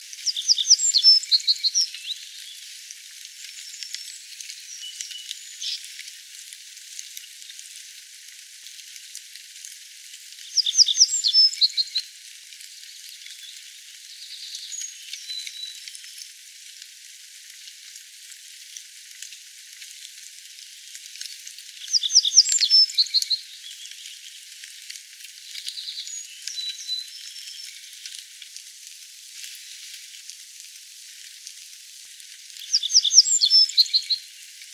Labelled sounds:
Little Bunting (Emberiza pusilla)
- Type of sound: song
- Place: Kveldro, Vaggatem, Sør-Varanger, Finnmark, Norway
- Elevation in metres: 50
- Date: 2012-06-27 09:00
- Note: H4n & Telinga Pro-x stereo, slight rain